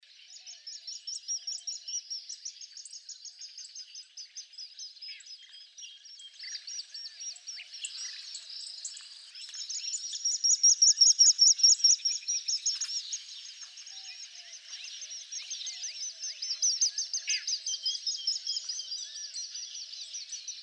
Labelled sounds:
Least Grebe (Tachybaptus dominicus)
- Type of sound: begging call
- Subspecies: bangsi
- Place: Presa Chiculi, Rio Yaqui, Sonora, Mexico
- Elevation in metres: 60
- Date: 2018-05-09 08:28